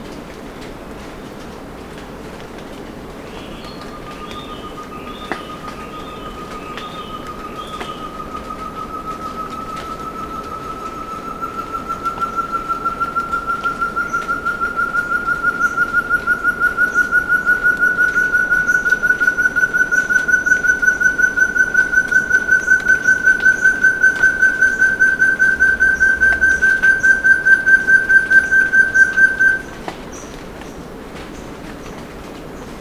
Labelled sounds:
Schwartz's Antthrush (Chamaeza turdina)
- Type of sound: song
- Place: Putumayo, Mocoa, Vereda San Matín, Finca La Pradera, Colombia
- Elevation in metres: 1800
- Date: 2015-06-08 15:00
- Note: I was at 1800 mals, inside of secundary forest in good conservation state, I was unable to see the bird, however it was singing several times. My question here is, how I can differentiate the song between Schwartz's antthrush (Chamaeza turdina) and Barred antthrush (Chamaeza mollissima) if both could be in this area? Thanks for your help! JPL